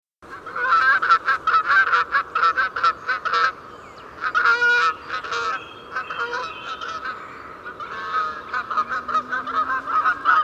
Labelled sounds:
Canada Goose (Branta canadensis)
- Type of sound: call
- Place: Forêt Domaniale de Rambouillet (near Les Bréviaires), Yvelines, Île-de-France, France
- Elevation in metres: 170
- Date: 2005-02-03 09:30